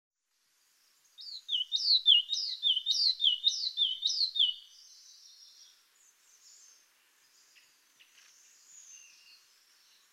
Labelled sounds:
Yellow-cheeked Tit (Machlolophus spilonotus)
- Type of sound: song
- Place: Eagle Nest, Bompu camp area, Arrunachal Pradesh, India
- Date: 2018-03-31 14:00